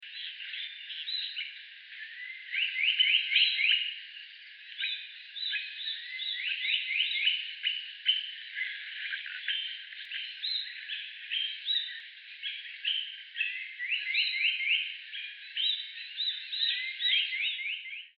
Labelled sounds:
Dark-capped Bulbul (Pycnonotus tricolor)
- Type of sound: call
- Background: Eminia lepida (more in foreground)
- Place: Gwassi Hills (western foothills), Nyanza, Kenya
- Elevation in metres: 1150
- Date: 2015-10-31 09:00
- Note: Previously misidentified at Kretschmer's Longbill